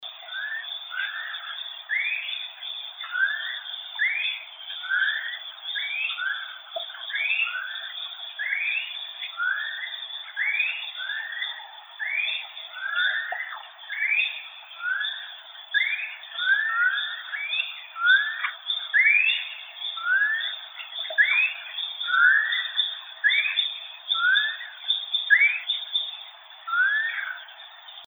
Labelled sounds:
Orange-backed Troupial (Icterus croconotus)
- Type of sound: song
- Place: Vereda Santa Rita, Piamonte, Cauca, Colombia
- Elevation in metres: 300
- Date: 2020-07-31 09:00